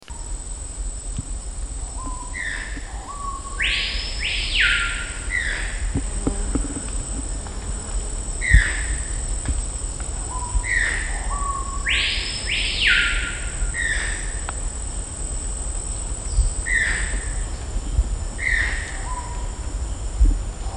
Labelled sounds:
Channel-billed Toucan (Ramphastos vitellinus)
- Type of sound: call, song
- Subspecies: culminatus
- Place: Mato Grosso; Rio Cristalino, near Cristalino Jungle Lodge, canopy tower, Brazil
- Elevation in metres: 240
- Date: 1996-11-10 09:00